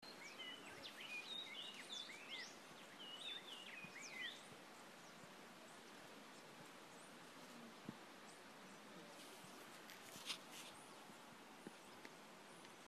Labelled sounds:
Inca Wren (Pheugopedius eisenmanni)
- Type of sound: song
- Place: Santuario Historico Machu Picchu, Urubamba, Cuzco, Peru
- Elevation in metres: 2700
- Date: 2014-07-26 06:30